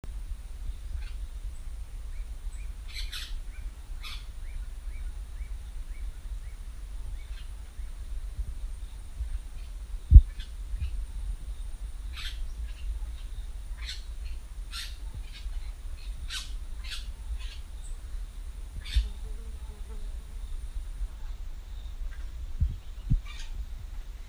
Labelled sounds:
Orange-fronted Parakeet (Eupsittula canicularis)
- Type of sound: call
- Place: Provincia de Puntarenas, Costa Rica
- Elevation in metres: 240
- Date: 2017-09-19 09:00